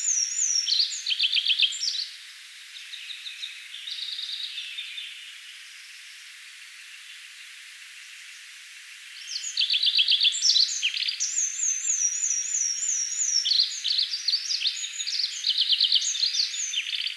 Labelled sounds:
Olive-backed Pipit (Anthus hodgsoni)
- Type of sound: song